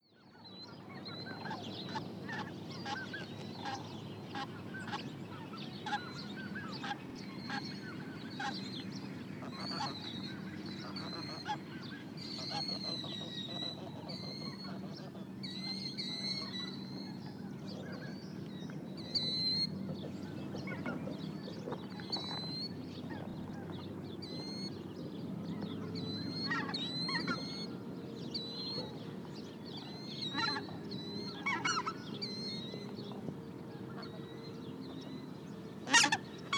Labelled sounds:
Greater White-fronted Goose (Anser albifrons)
- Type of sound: flight call
- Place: Merced National Wildlife Refuge, Merced County, California, United States
- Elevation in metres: 30
- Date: 2017-02-13 9:59
- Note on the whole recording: Greater White-fronted Geese flying over, getting louder then fading. A bit of handling noise as I followed them with my dish, and a helicopter! And a little wing whir at 0:39